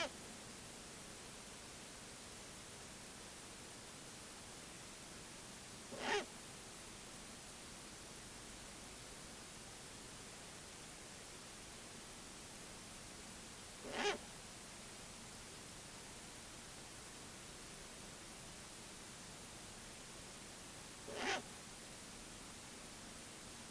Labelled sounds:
Ural Owl (Strix uralensis)